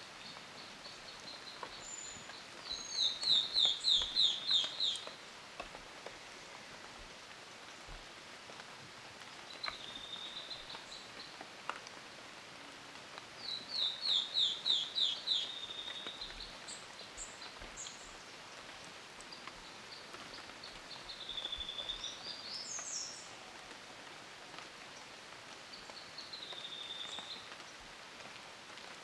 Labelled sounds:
Star-throated Antwren (Rhopias gularis)
- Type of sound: song